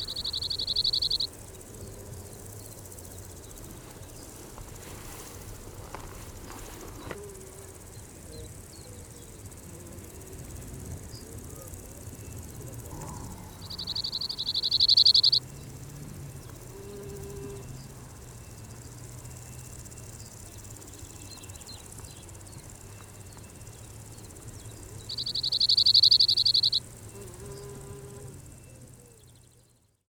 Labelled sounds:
Cirl Bunting (Emberiza cirlus)
- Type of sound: song